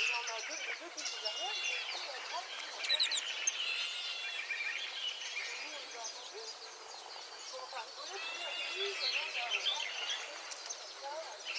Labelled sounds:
Reunion Bulbul (Hypsipetes borbonicus)